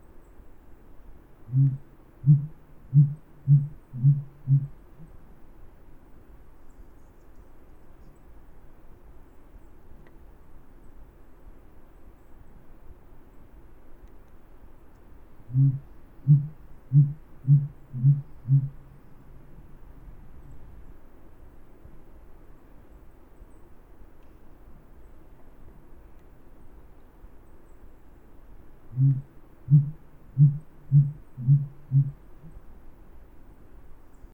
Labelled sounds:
Sooty Grouse (Dendragapus fuliginosus)
- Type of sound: song